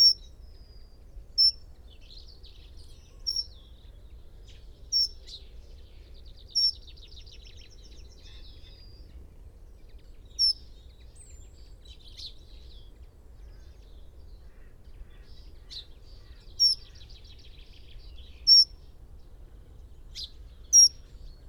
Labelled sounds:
Dunnock (Prunella modularis)
- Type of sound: call